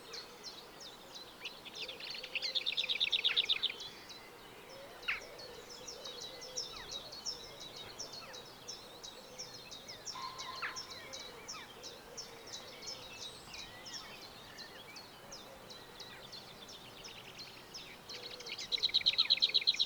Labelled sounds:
Lesser Whitethroat (Curruca curruca)
- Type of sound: song